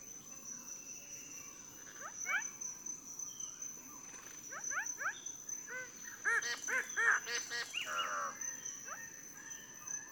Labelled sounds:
Red Bird-of-paradise (Paradisaea rubra)
- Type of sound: song